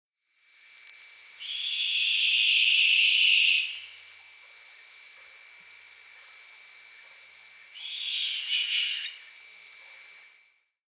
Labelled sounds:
Australian Masked Owl (Tyto novaehollandiae)
- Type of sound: call
- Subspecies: novaehollandiae
- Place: Julatten, Mareeba Shire, Queensland, Australia
- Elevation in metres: 420
- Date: 2020-01-15 20:30